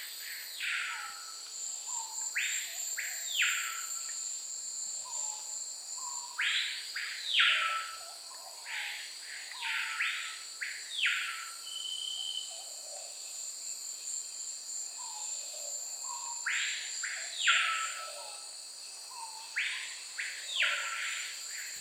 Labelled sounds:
Screaming Piha (Lipaugus vociferans)
- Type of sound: song